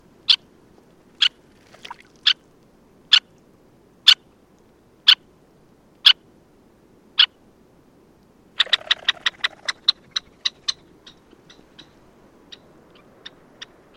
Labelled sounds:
Red-necked Phalarope (Phalaropus lobatus)
- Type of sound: call
- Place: Zackenberg Research Station, Greenland, Denmark
- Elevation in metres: 30
- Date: 2018-07-05 18:30